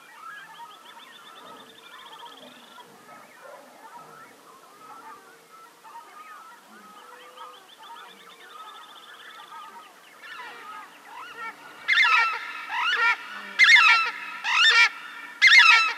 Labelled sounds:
Southern Screamer (Chauna torquata)
- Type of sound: duet